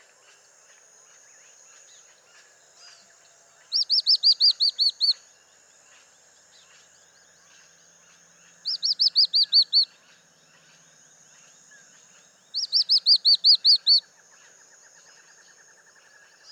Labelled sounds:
Tropical Gnatcatcher (Polioptila plumbea)
- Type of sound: song